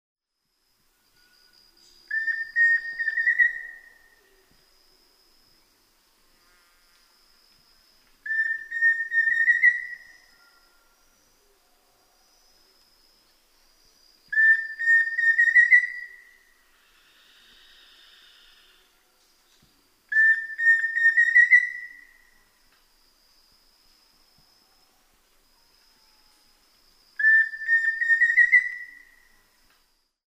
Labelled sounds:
Pheasant Cuckoo (Dromococcyx phasianellus)
- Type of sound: song
- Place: PN Yaxhá, Petén, Guatemala
- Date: 2024-02-20 17:00